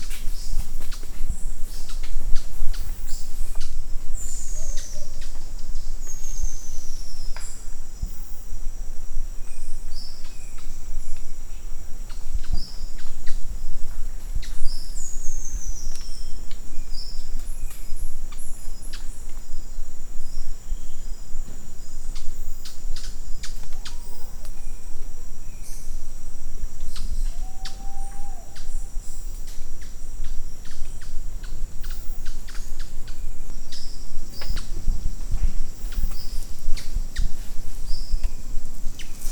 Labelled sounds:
Rufous-tailed Hummingbird (Amazilia tzacatl)
- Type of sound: song
- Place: Rio Caña, Ngäbe-Buglé, Panama
- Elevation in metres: 0
- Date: 2018-09-29 09:16